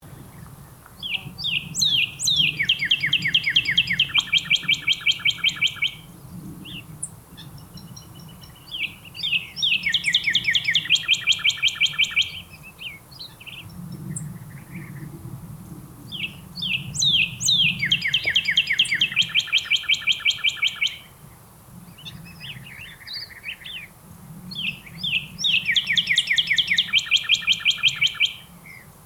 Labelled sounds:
Northern Cardinal (Cardinalis cardinalis)
- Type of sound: song
- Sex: male
- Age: adult
- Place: Waterman Creek, Yavapai County, Arizona, United States
- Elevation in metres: 1000
- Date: 2022-05-16 07:00
- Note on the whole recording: About 15m away in desert riparian area with large cottonwoods